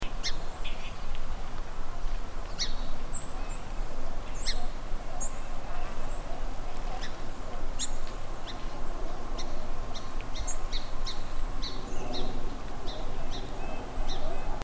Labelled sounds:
Song Sparrow (Melospiza melodia)